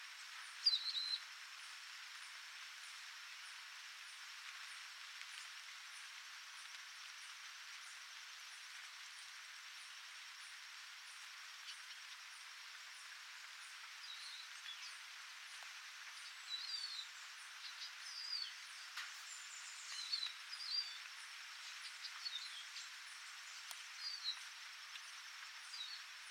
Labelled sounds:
Lesser Goldfinch (Spinus psaltria)
- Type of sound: call, song
- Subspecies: colombianus
- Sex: male
- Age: adult
- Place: Pichincha: Mindo 1275 m, Ecuador
- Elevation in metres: 1300
- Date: 2023-10-16 13:00
- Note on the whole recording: somewhat hushed song and call; male appeared to be alone, but in these days seen with female in same Tithonia diversifolia as well as Yellow-bellied Siskin male and female in these days in this same plant, feeding on ripe seeds